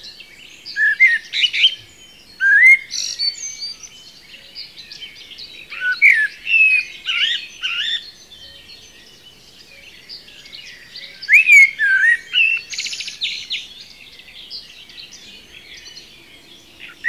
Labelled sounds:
Common Blackbird (Turdus merula)
- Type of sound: song